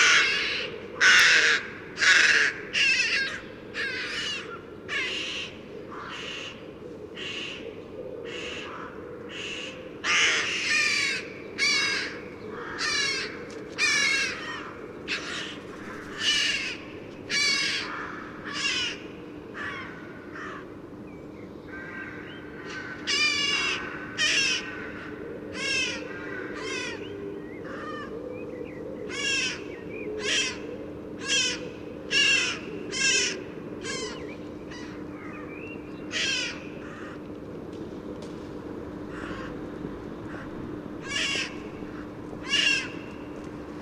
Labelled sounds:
Rook (Corvus frugilegus)